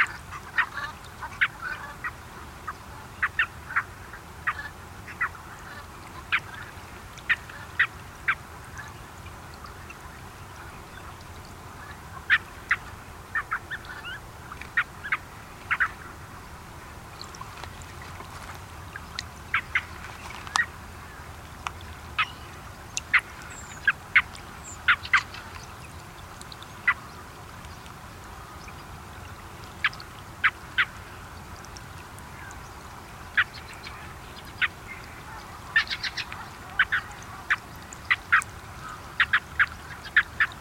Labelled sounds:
Red Knot (Calidris canutus)
- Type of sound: call